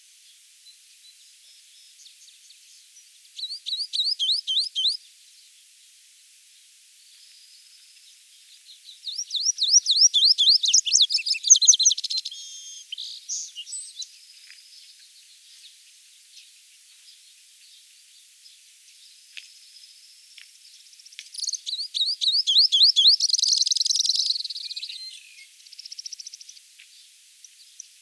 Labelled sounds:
Cinnamon-rumped Seedeater (Sporophila torqueola)
- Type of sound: song
- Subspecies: atriceps
- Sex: male
- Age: adult
- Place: Topolobampo, Ahome, Sinaloa, Mexico
- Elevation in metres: 40
- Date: 2020-06-03 07:00